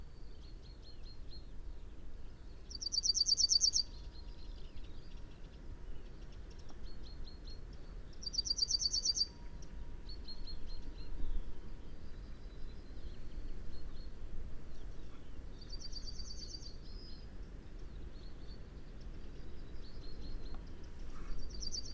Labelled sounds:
Yellowhammer (Emberiza citrinella)
- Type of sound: song
- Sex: male
- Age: adult
- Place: Ryedale District (near Helperthorpe), North Yorkshire, England, United Kingdom
- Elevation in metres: 90
- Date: 2021-03-24 08:00
- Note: Yellowhammer song ... dpa 4060s in parabolic to mixpre3 ... not edited ... background noise